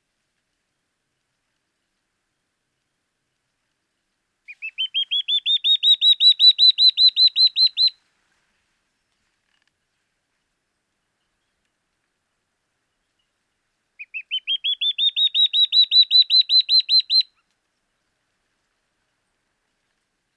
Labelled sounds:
Crescent-faced Antpitta (Grallaricula lineifrons)
- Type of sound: song